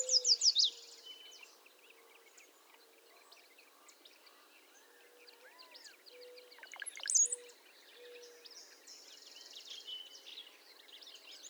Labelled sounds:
Brown-headed Cowbird (Molothrus ater)